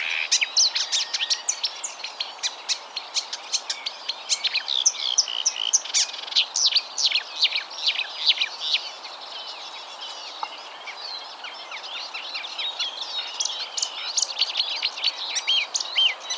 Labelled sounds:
Marsh Warbler (Acrocephalus palustris)
- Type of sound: song